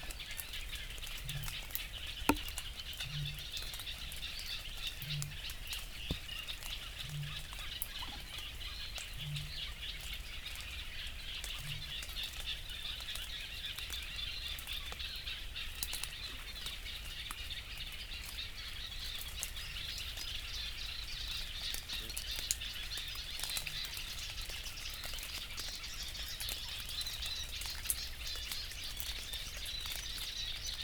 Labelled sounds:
Eurasian Bittern (Botaurus stellaris)
- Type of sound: song